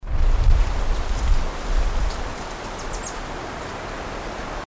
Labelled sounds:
Tyrian Metaltail (Metallura tyrianthina)
- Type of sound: call
- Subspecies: tyrianthina
- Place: Colombia Reserva Iguaque (SFF), Villa de Leyva, Boyaca, Colombia
- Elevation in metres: 2850
- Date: 2002-06-26 15:50